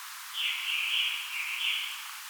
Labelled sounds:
Spot-throat (Modulatrix stictigula)
- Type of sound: call
- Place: Nyamigado camp (and day trips from here), Mafwemiro forest, Mpwapwa, Dodoma Region, Tanzania
- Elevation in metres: 2008
- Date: 2019-06-15 10:07